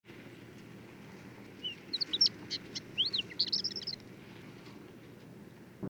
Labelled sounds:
Striated Fieldwren (Calamanthus fuliginosus)
- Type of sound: song
- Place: Strahan, Tas, Australia
- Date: 2012-01-05 19:49